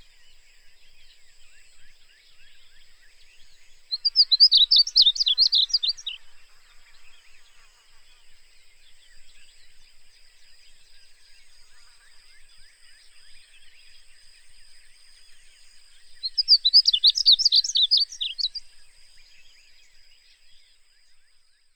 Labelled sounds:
Painted Bunting (Passerina ciris)
- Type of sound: song